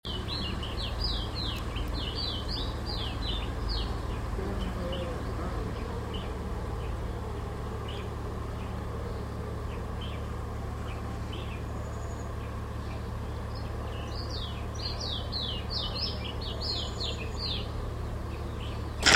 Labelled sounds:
Kirk's White-eye (Zosterops kirki)
- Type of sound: call
- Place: Moroni, Moroni, Ngazidja, Comoros
- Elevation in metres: 20
- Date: 2014-12-07 17:00
- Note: Typical Zosterops chattering